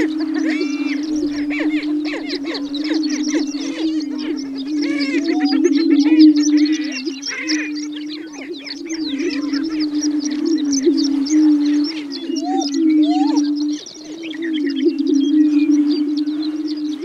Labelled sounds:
Greater Prairie Chicken (Tympanuchus cupido)